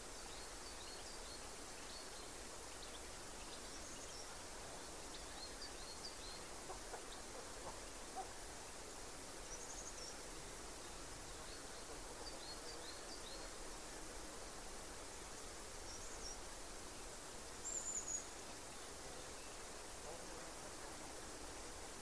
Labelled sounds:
Coal Tit (Periparus ater)